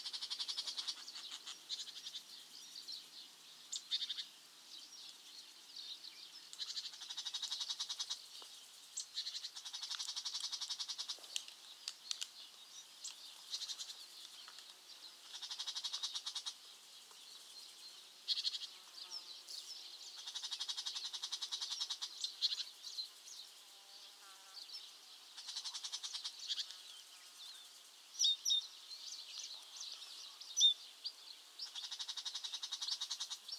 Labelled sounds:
Woodchat Shrike (Lanius senator)